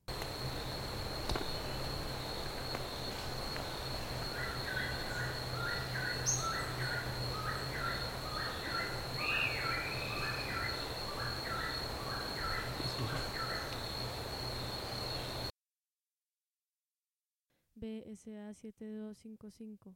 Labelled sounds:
Chestnut Wood Quail (Odontophorus hyperythrus)
- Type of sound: song
- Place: Reserva Bremen, Buenavista, Quindío, Colombia
- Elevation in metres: 1750
- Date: 2001-08-19